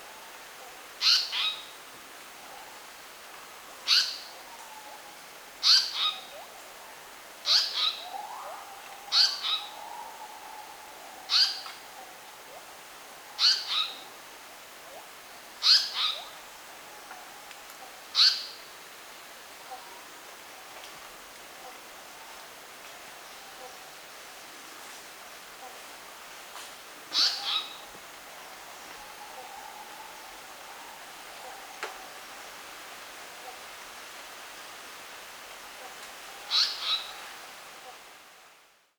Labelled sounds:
Blyth's Paradise Flycatcher (Terpsiphone affinis)
- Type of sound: call